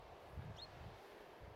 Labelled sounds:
Common Chiffchaff (Phylloscopus collybita)
- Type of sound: call
- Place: Hollandstoun, Orkney, Scotland, United Kingdom
- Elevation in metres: 10
- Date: 2023-11-02 10:30